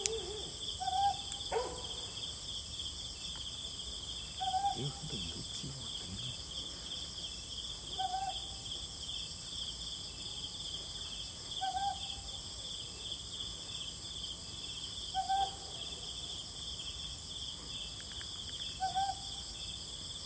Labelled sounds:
Ryukyu Scops Owl (Otus elegans)
- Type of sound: song
- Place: Hong Kong, China
- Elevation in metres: 200
- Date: 2020-07-28 20:00
- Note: not firm ID